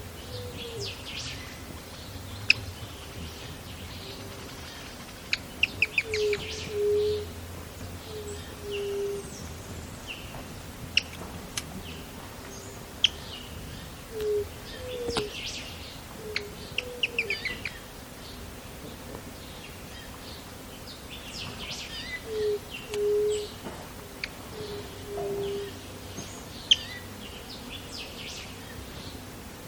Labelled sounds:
Pearly-vented Tody-Tyrant (Hemitriccus margaritaceiventer)
- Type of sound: calls